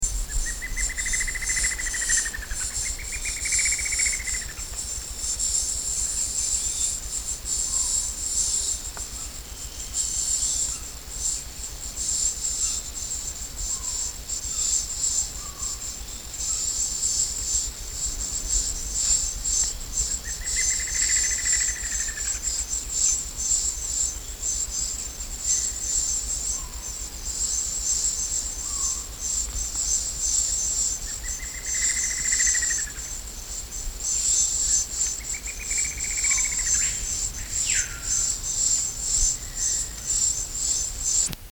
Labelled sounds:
Bahia Antwren (Herpsilochmus pileatus)
- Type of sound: song
- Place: Bahia; Fazenda Veracruz Reserve, near Una, Brazil
- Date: 2004-02-04
- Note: Previously published on AVoCet as AV8048. Certainty: 100%. ID determined by: seen. GPS: estimate from Google Earth